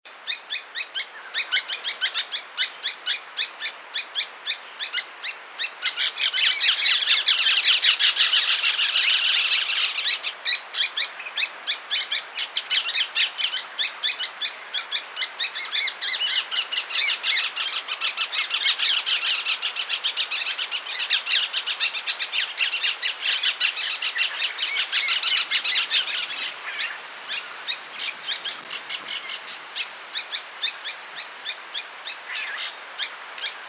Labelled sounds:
Rusty-backed Spinetail (Cranioleuca vulpina)
- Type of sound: call, song
- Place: La Habana, El Cutal, Beni dept., Bolivia
- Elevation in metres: 150
- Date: 2009-09-11 11:00